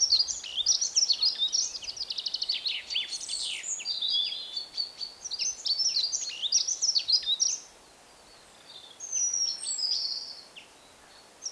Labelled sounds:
Dunnock (Prunella modularis)
- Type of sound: song